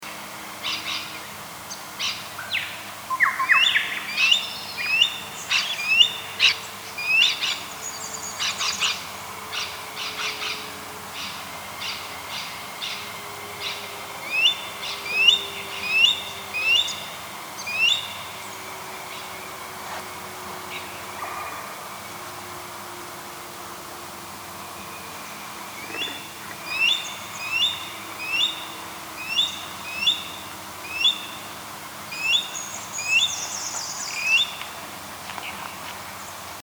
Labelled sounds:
Grey Goshawk (Accipiter novaehollandiae)
- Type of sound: call
- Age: adult
- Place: Devonport, Devonport City Council, Tasmania, Australia
- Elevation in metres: 30
- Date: 2020-06-04 10:30
- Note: Bird unseen at time of recording